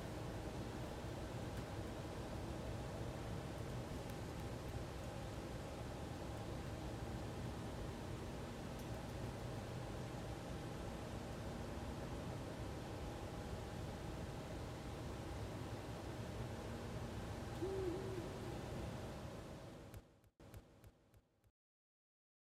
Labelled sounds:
Eurasian Eagle-Owl (Bubo bubo)
- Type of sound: call